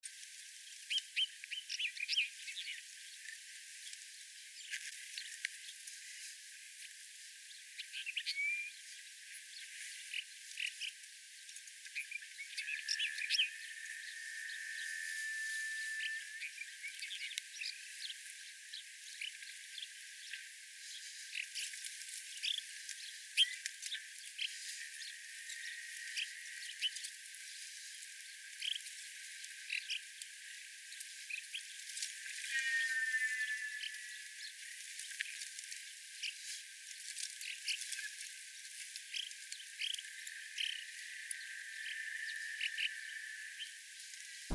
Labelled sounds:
Desert Finch (Rhodospiza obsoleta)
- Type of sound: call, song
- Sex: male
- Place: Aral District, Kyzylorda Province, Kazakhstan
- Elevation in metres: 50
- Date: 2014-04-29 11:30